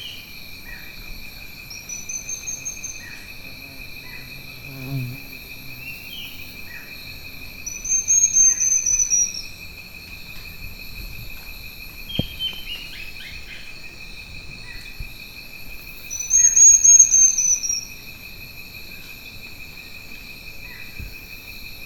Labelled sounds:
Rio Madeira Stipplethroat (Epinecrophylla amazonica)
- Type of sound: song